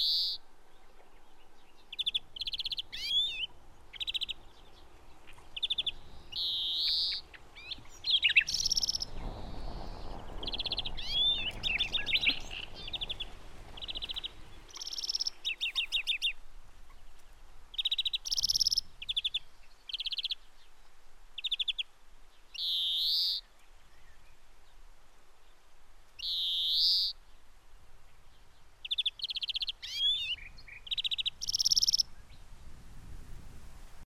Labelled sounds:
European Greenfinch (Chloris chloris)